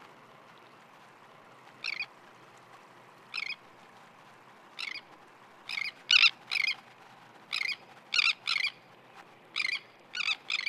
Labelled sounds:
Elegant Tern (Thalasseus elegans)